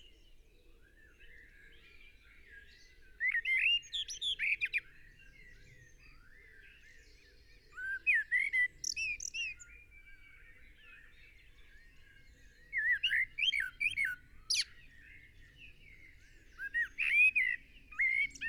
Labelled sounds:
Common Blackbird (Turdus merula)
- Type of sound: song